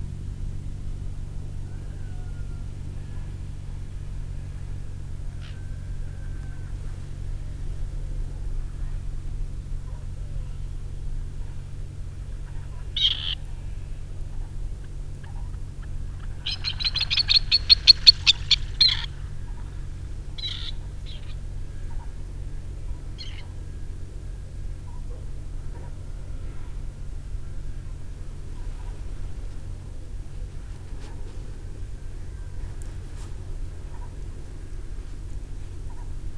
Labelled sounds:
Grey Partridge (Perdix perdix)